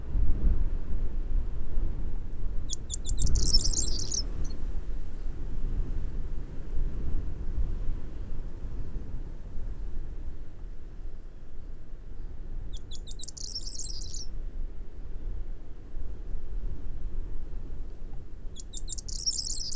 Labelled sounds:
Corn Bunting (Emberiza calandra)
- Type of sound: song
- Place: Ryedale District, (near West Lutton), North Yorkshire, England, United Kingdom
- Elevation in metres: 100
- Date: 2021-03-27 08:01